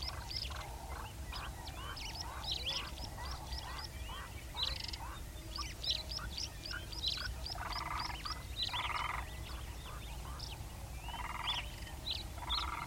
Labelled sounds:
Blue Crane (Grus paradisea)
- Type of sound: call